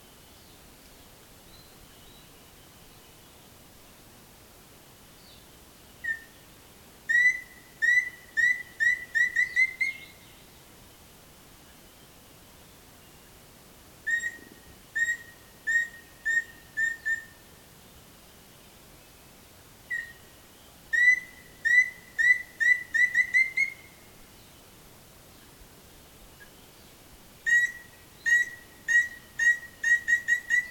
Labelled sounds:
Chestnut-naped Antpitta (Grallaria nuchalis)
- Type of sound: song